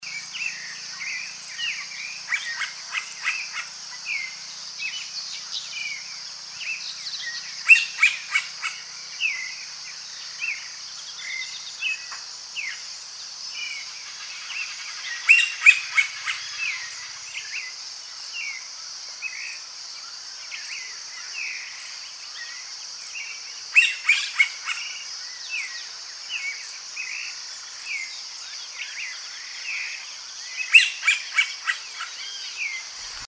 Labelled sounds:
Pale-crested Woodpecker (Celeus lugubris)
- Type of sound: call
- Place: Establecimiento Los Picazos, Tres Marias, Formosa, Argentina
- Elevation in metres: 60
- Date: 2014-11-22 18:30